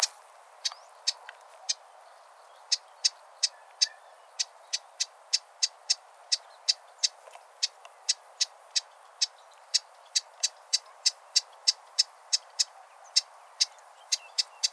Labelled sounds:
Lanceolated Warbler (Locustella lanceolata)
- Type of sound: call
- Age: adult
- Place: Bang Tanai (near Tambon Bang Tanai), Amphoe Pak Kret, Chang Wat Nonthaburi, Thailand
- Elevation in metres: 0
- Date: 2024-03-13 15:07